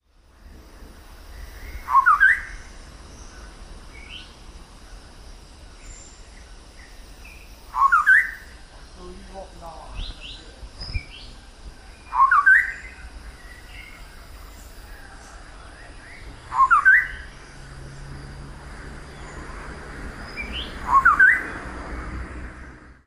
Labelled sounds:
Sunda Scimitar Babbler (Pomatorhinus bornensis)
- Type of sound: call
- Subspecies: occidentalis
- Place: Fraser's Hill, Pahang, Malaysia
- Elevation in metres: 900
- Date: 2013-02-11 11:00